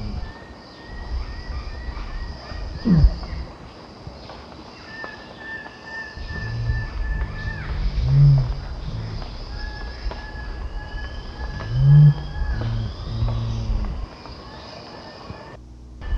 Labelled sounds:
Razor-billed Curassow (Mitu tuberosum)
- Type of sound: song